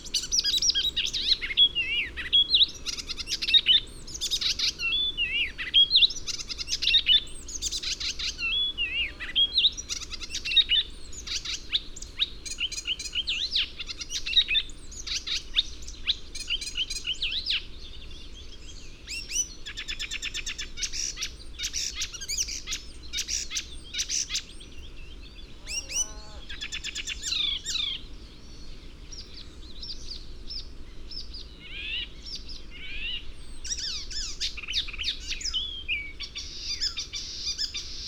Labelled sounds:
Icterine Warbler (Hippolais icterina)
- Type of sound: song